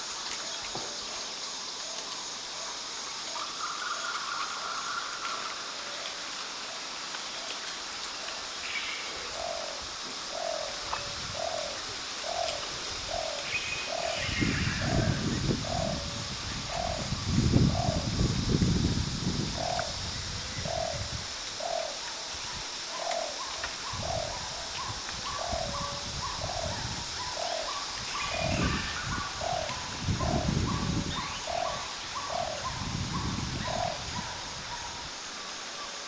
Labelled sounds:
Scarlet-crowned Barbet (Capito aurovirens)
- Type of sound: alarm call